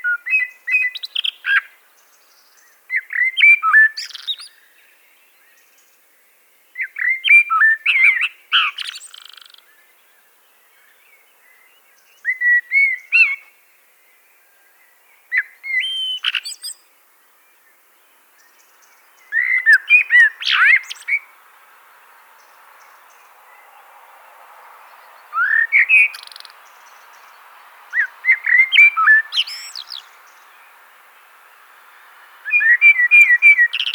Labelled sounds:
Common Blackbird (Turdus merula)